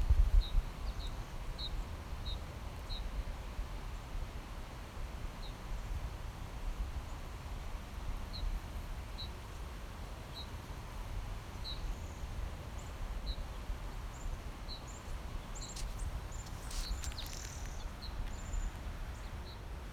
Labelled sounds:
Canyon Wren (Catherpes mexicanus)
- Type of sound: call
- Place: Glendale, Los Angeles County, California, United States
- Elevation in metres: 260
- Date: 2023-04-18 13:00